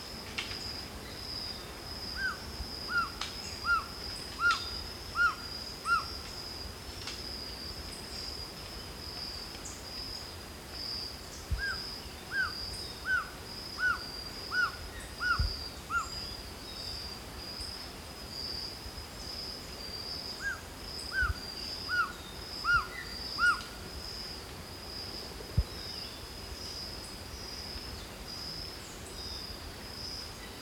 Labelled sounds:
Masked Trogon (Trogon personatus)